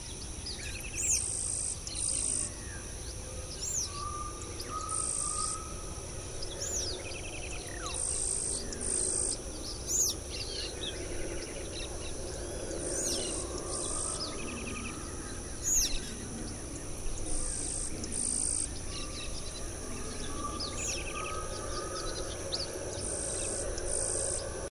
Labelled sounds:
Yellow-browed Sparrow (Ammodramus aurifrons)
- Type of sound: song